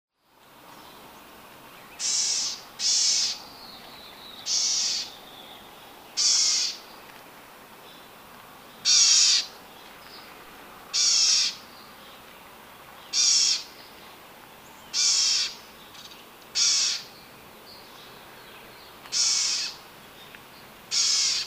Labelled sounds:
Black-tailed Gnatcatcher (Polioptila melanura)
- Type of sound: call
- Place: Bill Williams Rv, NWR, Mosquito Flat, La Paz County, Arizona, United States
- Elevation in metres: 140
- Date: 2018-01-17 08:18